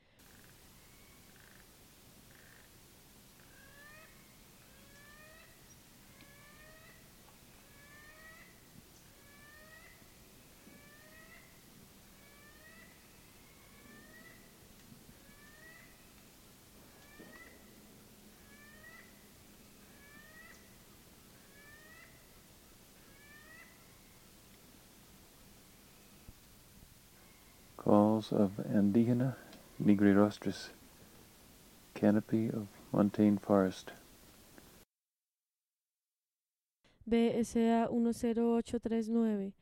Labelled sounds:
Black-billed Mountain Toucan (Andigena nigrirostris)
- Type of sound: song
- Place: Cundinamarca, Guasca, Reserva Forestal Río Blanco, Finca Carpatos, Palacio, Colombia
- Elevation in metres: 3000
- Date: 1991-12-07